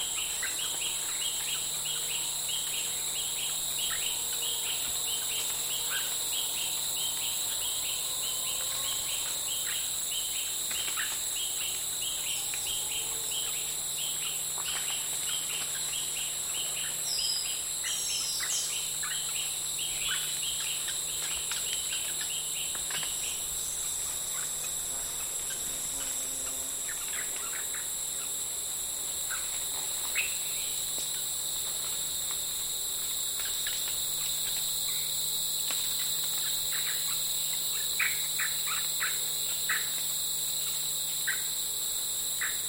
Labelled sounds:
Asian Red-eyed Bulbul (Pycnonotus brunneus)
- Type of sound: call
- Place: Borneo Nature Lodge, Kota Kinabatangan, Sabah, Borneo, Malaysia
- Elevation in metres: 10
- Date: 2013-08-22 12:30
- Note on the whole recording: Soft contact calls from several birds moving through the understory